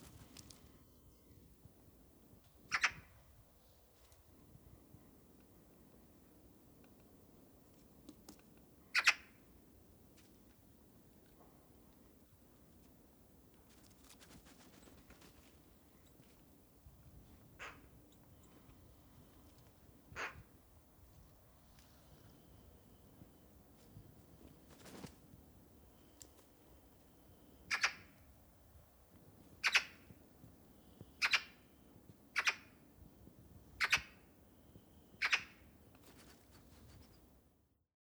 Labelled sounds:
Eurasian Magpie (Pica pica)